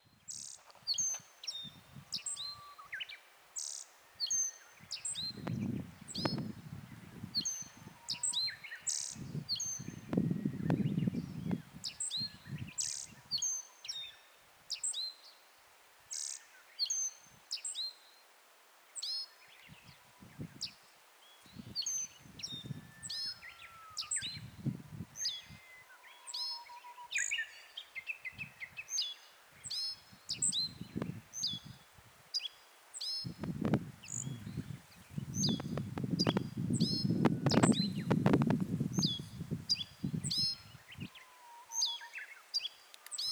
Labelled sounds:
Black-faced Bunting (Emberiza spodocephala)
- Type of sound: song
- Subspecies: personata
- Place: Hegura Island, Japan
- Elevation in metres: 10
- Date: 2014-05-10 10:00